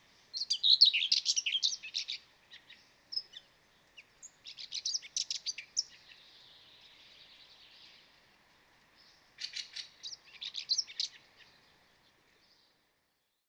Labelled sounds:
Common Whitethroat (Curruca communis)
- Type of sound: song